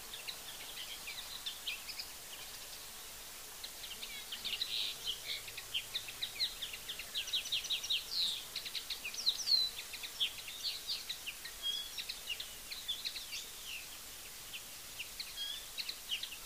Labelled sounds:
Common Linnet (Linaria cannabina)